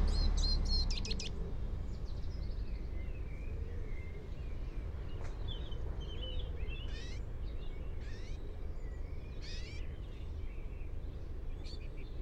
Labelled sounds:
Eurasian Siskin (Spinus spinus)